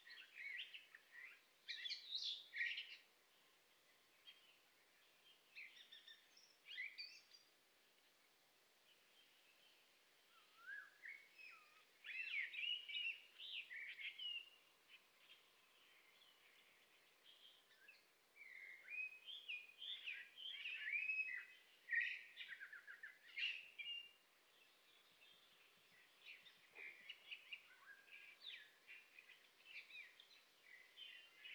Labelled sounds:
Chinese Blackbird (Turdus mandarinus)
- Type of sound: song